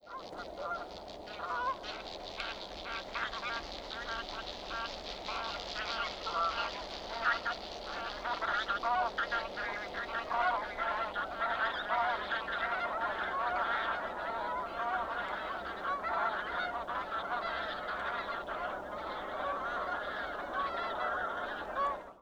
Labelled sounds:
Taiga Bean Goose (Anser fabalis)
- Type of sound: call, flight call
- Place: Brånsjön, Vännäs, Västerbotten County, Sweden
- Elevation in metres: 70
- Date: 2019-04-16 10:00